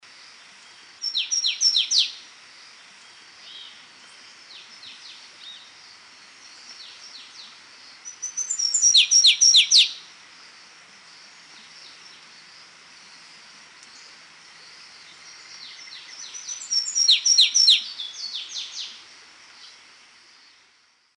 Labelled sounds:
Flavescent Warbler (Myiothlypis flaveola)
- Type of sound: song
- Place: Pirapora, MG. Córrego dos Ovos, Brazil
- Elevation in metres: 540
- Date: 1999-12-16 16:25